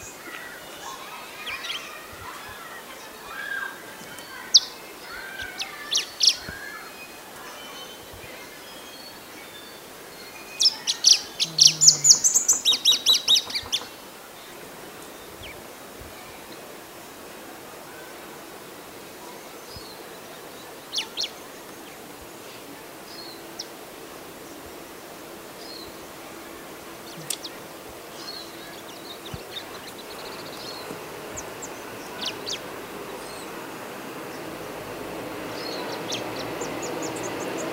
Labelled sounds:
Bright-rumped Yellow Finch (Sicalis uropigyalis)